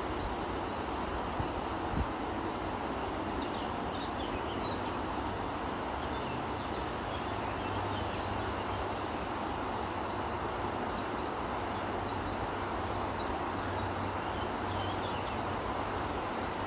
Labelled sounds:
Common Grasshopper Warbler (Locustella naevia)
- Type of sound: song